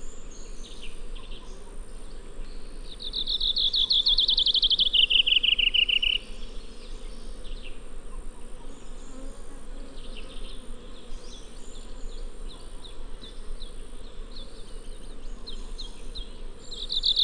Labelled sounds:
Stripe-throated Jery (Neomixis striatigula)
- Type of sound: song